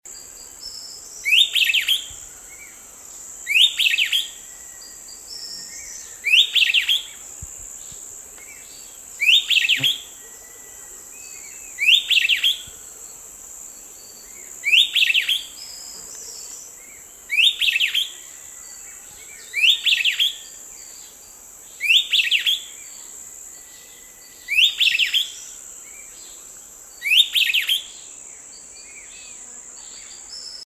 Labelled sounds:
Streaked Flycatcher (Myiodynastes maculatus)
- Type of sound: dawn song
- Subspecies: difficilis
- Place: RNA El Paujil, Serrania de las Quinchas, Santander, Colombia
- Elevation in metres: 250
- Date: 2009-01-16 6:00